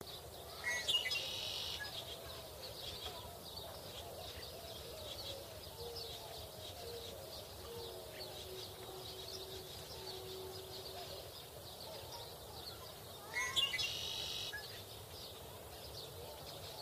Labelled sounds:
Red-winged Blackbird (Agelaius phoeniceus)
- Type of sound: call
- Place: Sitio Ramsar Río San Pedro-Meoqui, Meoqui Municipality, Chihuahua, Mexico
- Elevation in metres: 1100
- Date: 2012-06-19 09:30